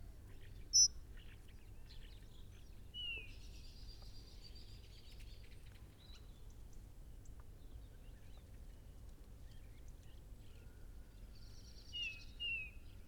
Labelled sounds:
Dunnock (Prunella modularis)
- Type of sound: call
- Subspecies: modularis
- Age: adult
- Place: Ryedale District, (near Helperthorpe), North Yorkshire, England, United Kingdom
- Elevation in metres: 80
- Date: 2020-01-19 07:37
- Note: Blue tit call ... parabolic ... not filtered ... background noise ... one call